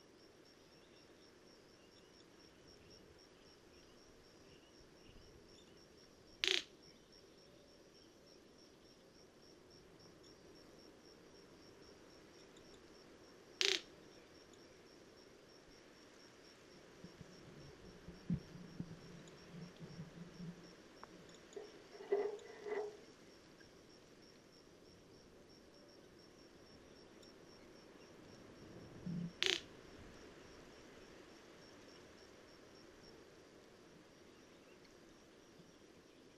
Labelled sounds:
Greater Roadrunner (Geococcyx californianus)
- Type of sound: bill rattle